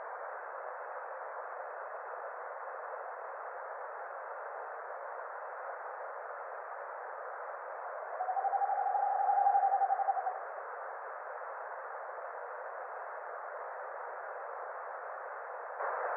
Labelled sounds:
Tawny Owl (Strix aluco)
- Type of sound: call